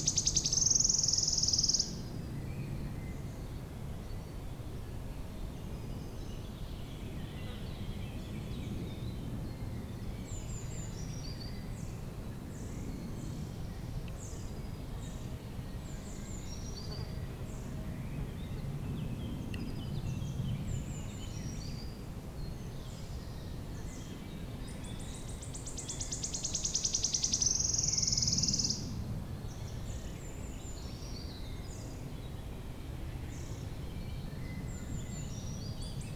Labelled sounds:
Wood Warbler (Phylloscopus sibilatrix)
- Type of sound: song